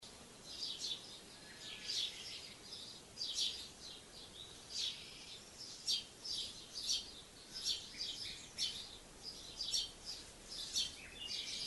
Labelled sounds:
House Sparrow (Passer domesticus)
- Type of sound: alarm call, begging call, call, flight call
- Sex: female, male
- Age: juvenile
- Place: cerca del pantano de la minilla, sevilla, andalucía, Spain
- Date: 2016-06-02
- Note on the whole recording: Parte 21 de 31. Una jornada en una colonia de cría de gorrión común ubicada en el puente que cruza un pequeño arroyo en el campo cerca de una explotación de ganado vacuno. Junto a los gorriones se oyen en segundo plano las especies forestales que comparten este hábitat y también el macho residente de ruiseñor común que vive en la orilla del este arroyo. De vez en cuándo algún depredador hace que todas las aves de la zona prorrumpan en llamadas de alarma. Algún mugido esporádico denota la cercanía de las vacas de esta explotación